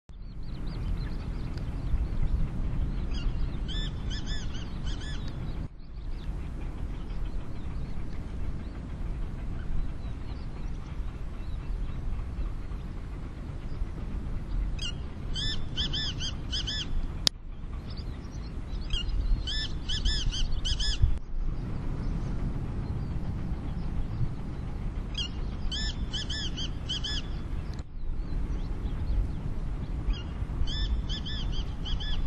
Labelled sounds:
Black Francolin (Francolinus francolinus)
- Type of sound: call
- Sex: male
- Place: Moutallos, Paphos, Cyprus
- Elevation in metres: 10
- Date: 2014-04-14 07:00
- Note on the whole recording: Recording modified slightly, shortened intervals between vocalizations at the end. Habitat: Field of Oats, Adjacent to waste ground. Next to deep river bed ( nearly dry with large vegetation(bamboo)). Position: on top of small(1m) flat topped shrub in sparse hedge row. Also seen 20m away on top of pile of dead tree branches, Also seen at other end of field(+50m), in the headrow on top of a white stone (0.5m diam). Interactions: Louder if competing with building site noise 200m away, Also competing with traffic noise ( 100m away, Lorrys, mopeds etc). Put a lot of effort into each call. Very nervous if pedestrians came within 50m - would jump off bush and keep low until danger passed, bobbing up every so often to check. Plumage: Looked very healthy, very dark front, strongly barred wings. Weather: Cloudy becoming sunny gradually 18C Dry. Also heard in 2013 but never seen. Observed over a period of 5 days in 2014. Another bird heard but not seen 400m away in rough ground adjacent to harvested & bailed barley field